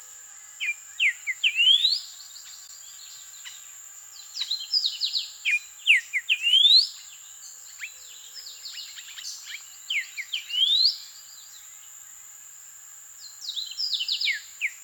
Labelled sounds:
Cinnamon-bellied Saltator (Saltator grandis)
- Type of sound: song
- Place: Boca del Río, Boca del Río, Veracruz, Mexico
- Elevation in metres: 0
- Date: 2023-07-14 07:51